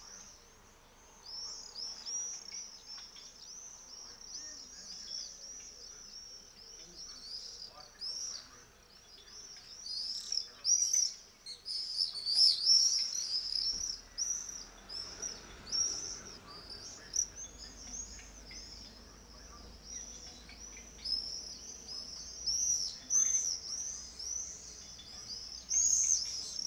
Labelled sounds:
Common Swift (Apus apus)
- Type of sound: flight call